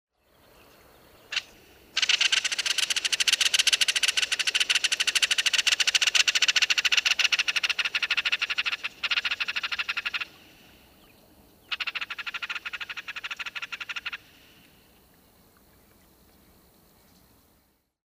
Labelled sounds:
Ringed Kingfisher (Megaceryle torquata)
- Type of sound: flight call
- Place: Salineno, Starr Co., TX, United States
- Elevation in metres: 60
- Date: 2016-12-23 08:24